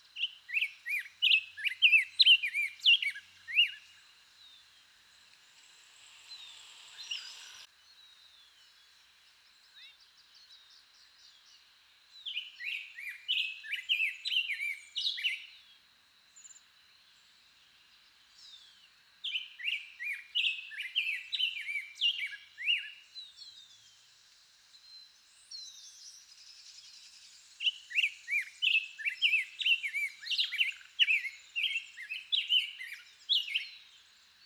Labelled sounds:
Black-headed Grosbeak (Pheucticus melanocephalus)
- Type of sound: song